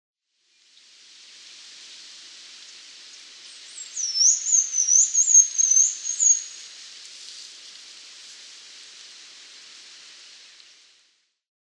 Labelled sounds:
African Spotted Creeper (Salpornis salvadori)